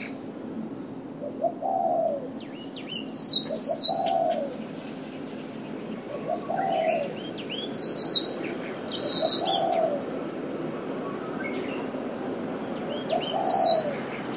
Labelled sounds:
Siberian Rubythroat (Calliope calliope)
- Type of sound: song